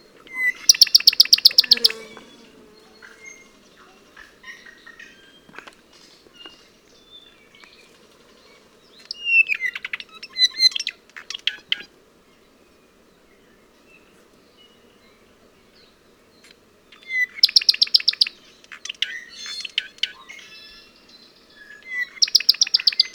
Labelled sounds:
Apapane (Himatione sanguinea)